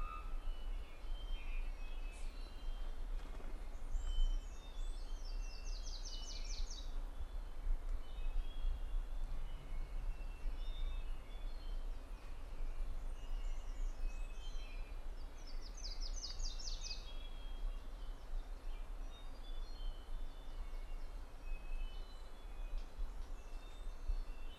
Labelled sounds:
Three-wattled Bellbird (Procnias tricarunculatus)
- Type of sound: song